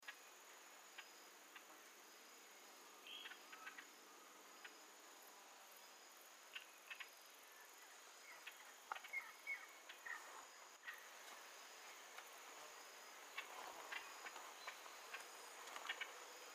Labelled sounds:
Velvet-fronted Grackle (Lampropsar tanagrinus)
- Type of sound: call
- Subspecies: boliviensis
- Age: adult
- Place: Rancho La Moneda, Guarayos, Santa Cruz Department, Bolivia
- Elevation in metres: 200
- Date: 2021-11-05 06:58
- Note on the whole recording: two birds giving chek notes just after being at a nest low in a bush